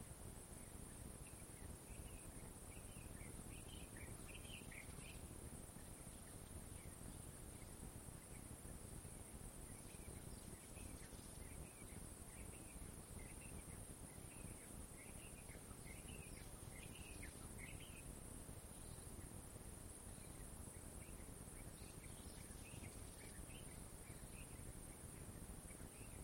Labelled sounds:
White-browed Robin-Chat (Cossypha heuglini)
- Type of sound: song